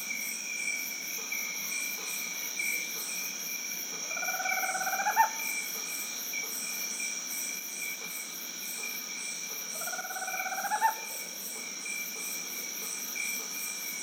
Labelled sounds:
Tropical Screech Owl (Megascops choliba)
- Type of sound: song